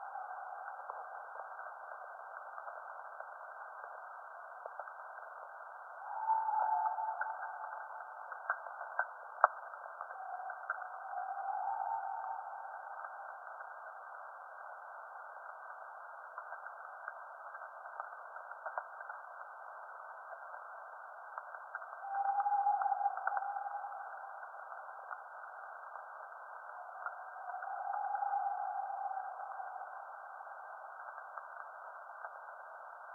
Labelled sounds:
Tawny Owl (Strix aluco)
- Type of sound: song